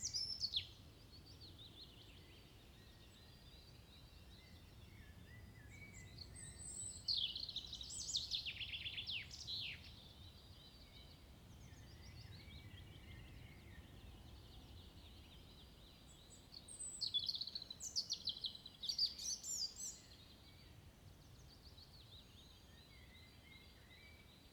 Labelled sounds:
European Robin (Erithacus rubecula)
- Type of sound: song